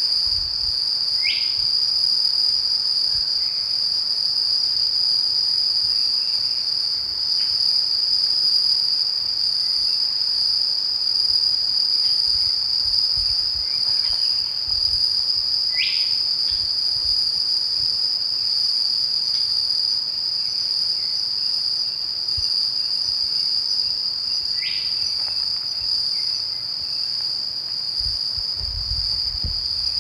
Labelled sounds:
Kadavu Fantail (Rhipidura personata)